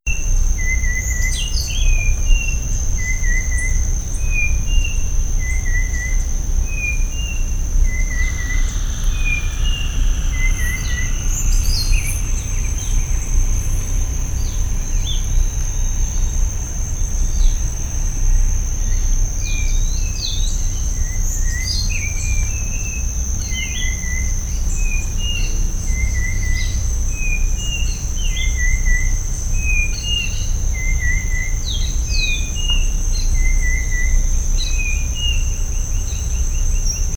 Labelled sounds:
Yellow-backed Oriole (Icterus chrysater)
- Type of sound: song
- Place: Old Gamboa Road, Panama Province, Panama
- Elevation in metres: 90
- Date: 2017-11-08 07:19